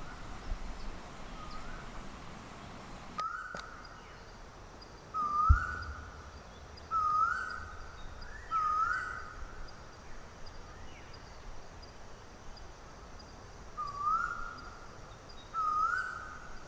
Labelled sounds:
Pacific Koel (Eudynamys orientalis)
- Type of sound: song